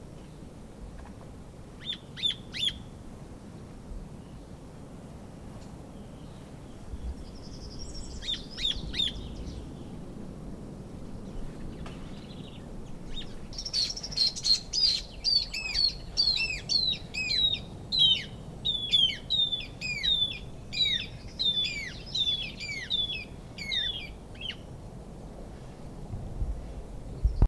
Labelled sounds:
Orange-eyed Thornbird (Phacellodomus erythrophthalmus)
- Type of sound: Song